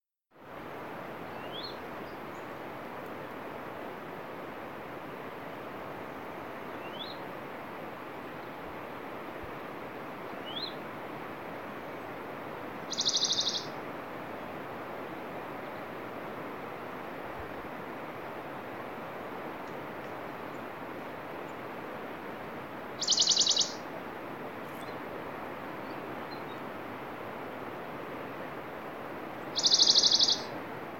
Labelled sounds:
Western Bonelli's Warbler (Phylloscopus bonelli)
- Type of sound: call, song
- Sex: male
- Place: Pellafol, Isère, Auvergne-Rhône-Alpes, France
- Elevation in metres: 950
- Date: 2020-05-06 12:00